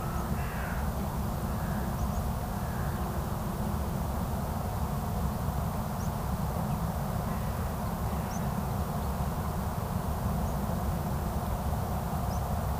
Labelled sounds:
Water Pipit (Anthus spinoletta)
- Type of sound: flight call
- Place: Arrondissement de Charolles (near Digoin), Saône-et-Loire, Bourgogne-Franche-Comté, France
- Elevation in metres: 220
- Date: 2023-12-27 11:58